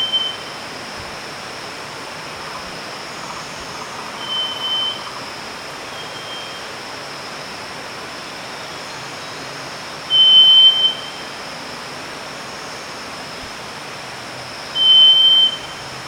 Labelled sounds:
Eyebrowed Wren-Babbler (Napothera epilepidota)
- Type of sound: call